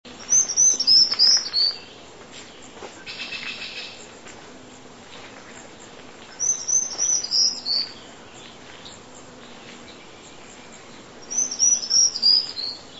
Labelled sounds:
Squamate Antbird (Myrmoderus squamosus)
- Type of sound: song
- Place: Ubatuba, Corcovado, Brazil
- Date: 1997-09-13
- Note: Songs